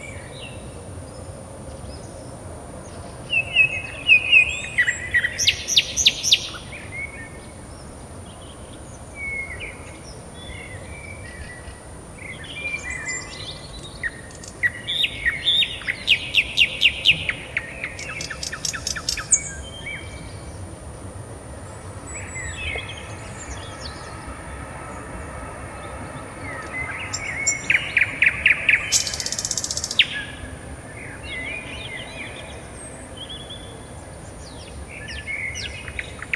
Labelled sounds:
Thrush Nightingale (Luscinia luscinia)
- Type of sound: song